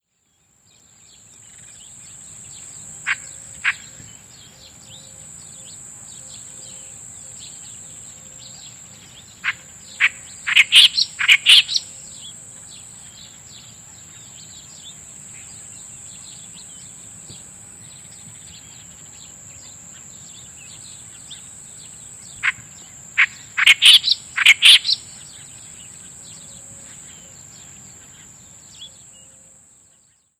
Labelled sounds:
Clamorous Reed Warbler (Acrocephalus stentoreus)
- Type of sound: song
- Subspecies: brunnescens
- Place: Dubai, United Arab Emirates
- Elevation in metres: 70
- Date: 2018-04-27 08:00